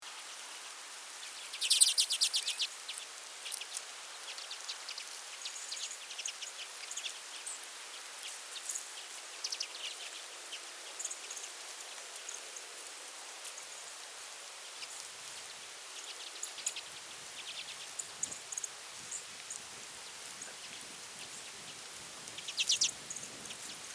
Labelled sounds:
Common Redpoll (Acanthis flammea)
- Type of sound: call
- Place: Dordt College Prairie, Sioux, Iowa, United States
- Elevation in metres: 440
- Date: 2012-12-26 11:50
- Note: Soft calls from a flock of approximately 30 birds feeding on seedheads of tall forbs in restored prairie habitat. Distance from microphone: 5-10m